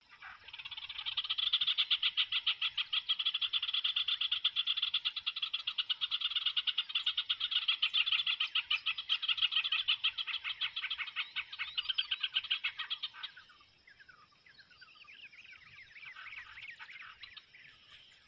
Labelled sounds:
Northern Brownbul (Phyllastrephus strepitans)
- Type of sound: song
- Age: adult
- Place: Mandegee farm, oloitoktok, Kenya
- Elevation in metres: 1500
- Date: 2020-11-16 8:44
- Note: birds singing aggressively after play-back